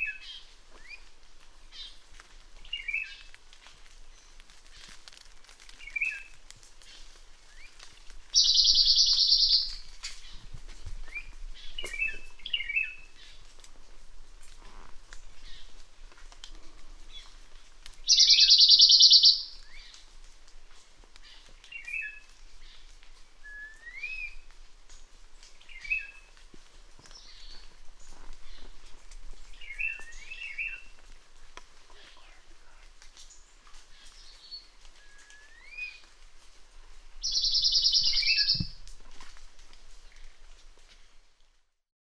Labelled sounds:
Mangrove Vireo (Vireo pallens)
- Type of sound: song